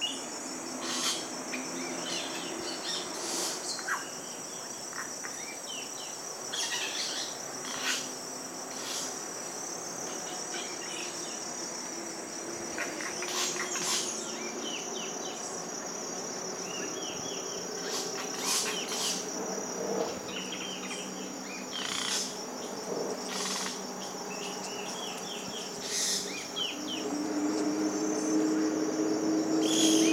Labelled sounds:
Yellow-rumped Cacique (Cacicus cela)